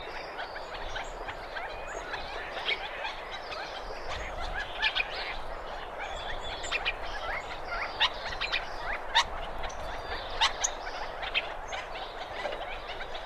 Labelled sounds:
Gambel's Quail (Callipepla gambelii)